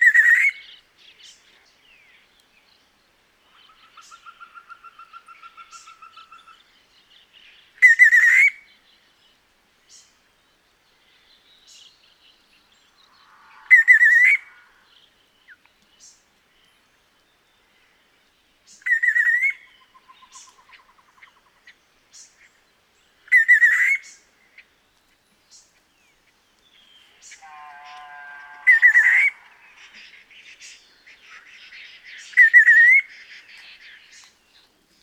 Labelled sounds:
Watkins's Antpitta (Grallaria watkinsi)
- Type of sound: call